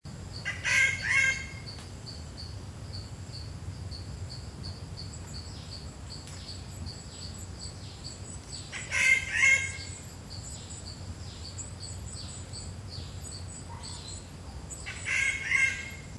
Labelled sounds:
Rufous Treepie (Dendrocitta vagabunda)
- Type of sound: call
- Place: Tambon Mae San, Amphoe Hang Chat, Chang Wat Lampang, Thailand
- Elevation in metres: 300
- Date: 2017-08-20 09:30